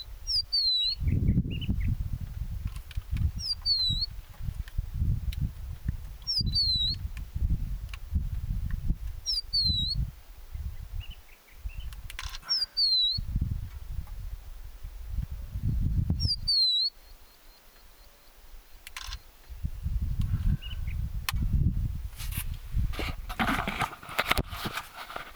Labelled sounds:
Rufous-naped Lark (Mirafra africana)
- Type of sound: call